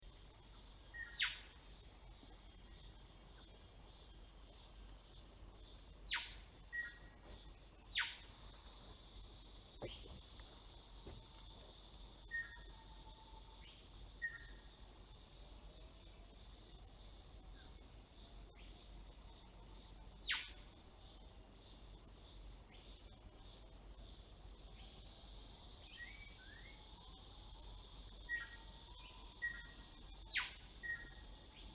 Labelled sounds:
Malayan Black Magpie (Platysmurus leucopterus)
- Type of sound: call
- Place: Taman Negara National Park, Malaysia
- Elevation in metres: 110
- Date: 2018-08-03 07:53